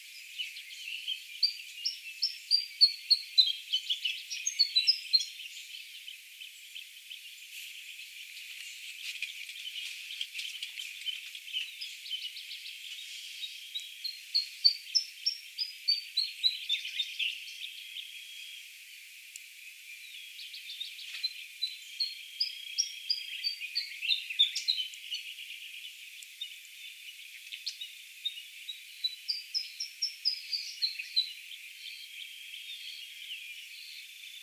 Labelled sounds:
Olive Sunbird (Cyanomitra olivacea)
- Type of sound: song
- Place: Kirinyaga County, Kenya
- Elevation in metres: 2100
- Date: 2022-04-16 06:00